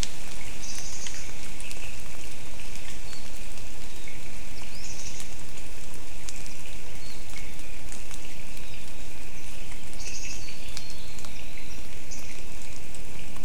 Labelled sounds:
Black-and-orange Flycatcher (Ficedula nigrorufa)
- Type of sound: call